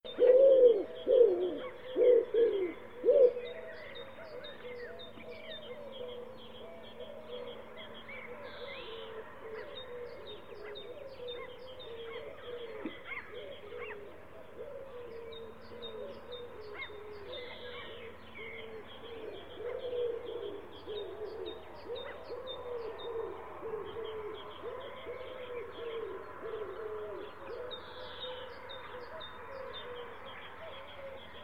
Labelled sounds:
Common Wood Pigeon (Columba palumbus)
- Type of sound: song
- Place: Gedser, Danmarksgade, Denmark
- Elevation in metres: 8
- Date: 2010-05-09 05:21